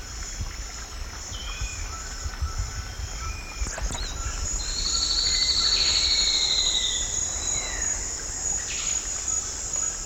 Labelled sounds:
Spot-winged Antbird (Myrmelastes leucostigma)
- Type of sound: song